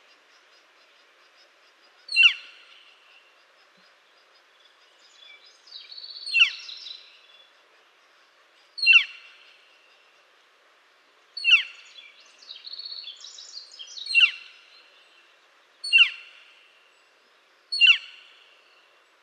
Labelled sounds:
Northern Flicker (Colaptes auratus)